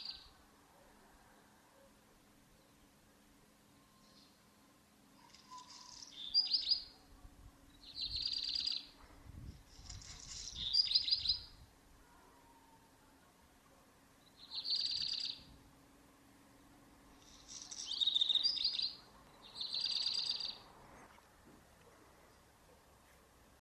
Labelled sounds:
Black Redstart (Phoenicurus ochruros)
- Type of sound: song